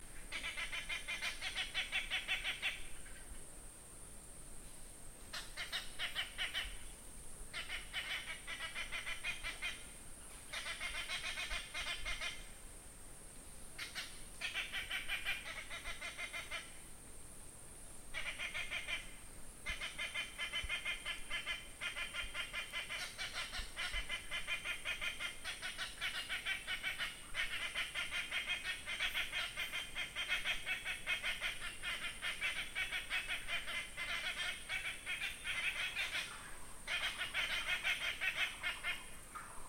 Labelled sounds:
Swamp Palm Bulbul (Thescelocichla leucopleura)
- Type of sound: call
- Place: Station scientifique de Lamto, Ivory Coast
- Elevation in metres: 80
- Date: 2014-11-08 10:30
- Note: Two birds on the edge of the river